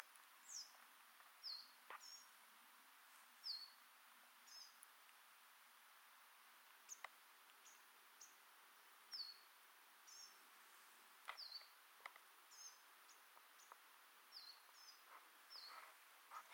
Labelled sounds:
Coal Tit (Periparus ater)
- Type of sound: alarm call, call
- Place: Compains, Puy-de-Dôme, Auvergne-Rhône-Alpes, France
- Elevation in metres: 1200
- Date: 2019-11-15 16:00